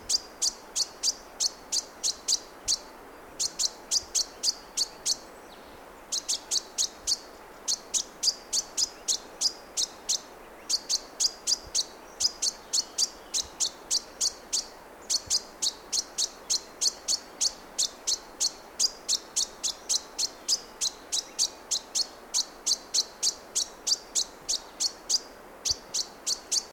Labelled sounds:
Green-tailed Sunbird (Aethopyga nipalensis)
- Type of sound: song